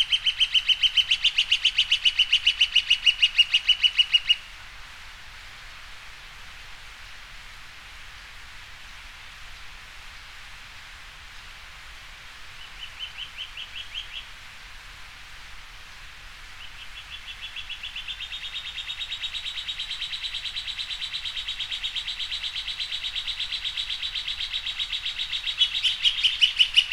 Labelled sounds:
Planalto Woodcreeper (Dendrocolaptes platyrostris)